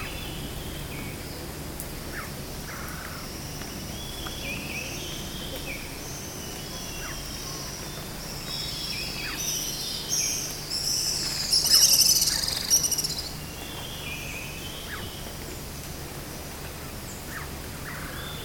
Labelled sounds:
House Swift (Apus nipalensis)
- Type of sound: flight call
- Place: Fraser's Hill, Pahang, Malaysia
- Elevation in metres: 1200
- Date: 2019-06-07 08:30
- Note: Birds unseen